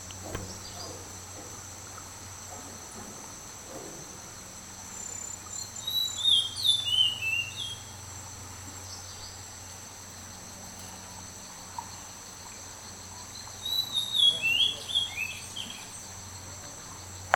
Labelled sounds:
Blue-black Grosbeak (Cyanoloxia cyanoides)
- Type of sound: song
- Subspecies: caerulescens
- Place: La Selva Biological Station, Costa Rica
- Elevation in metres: 50
- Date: 2018-03-13 07:30